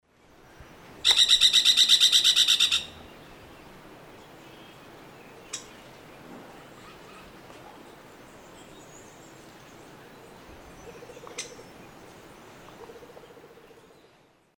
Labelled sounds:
Smoky-brown Woodpecker (Leuconotopicus fumigatus)
- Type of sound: alarm call, call
- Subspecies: fumigatus
- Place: Napo: 'Cabañas San Isidro', 1-2 km SW Cosanga, Ecuador
- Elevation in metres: 2050